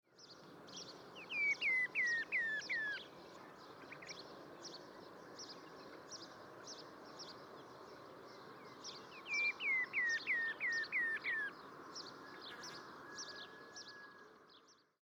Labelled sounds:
Afghan Babbler (Argya huttoni)
- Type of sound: song
- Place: Geno protekted area, Iran
- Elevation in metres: 950
- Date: 2017-04-09 07:42